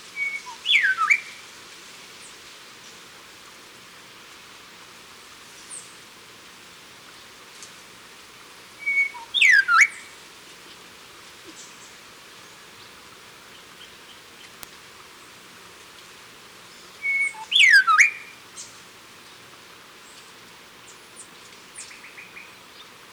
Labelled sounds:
Whiskered Wren (Pheugopedius mystacalis)
- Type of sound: song